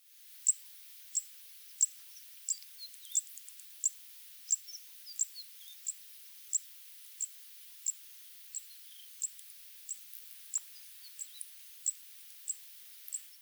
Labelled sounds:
Zitting Cisticola (Cisticola juncidis)
- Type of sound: song
- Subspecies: terrestris
- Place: Mbuela, Kisantu, Bas-Congo, Congo (Democratic Republic)
- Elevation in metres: 550
- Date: 2017-03-25 12:00